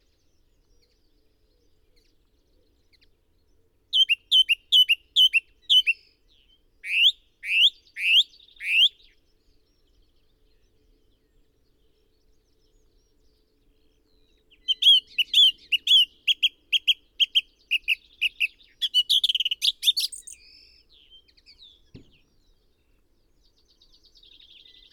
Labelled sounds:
Song Thrush (Turdus philomelos)
- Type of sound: song